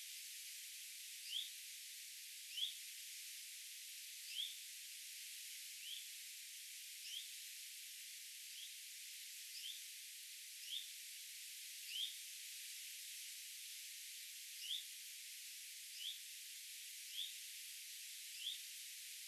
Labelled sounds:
Common Chiffchaff (Phylloscopus collybita)
- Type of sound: call